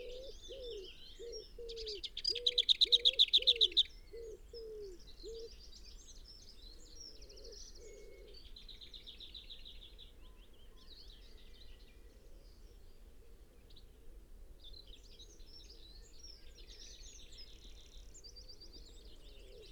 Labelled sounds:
Lesser Whitethroat (Curruca curruca)
- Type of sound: song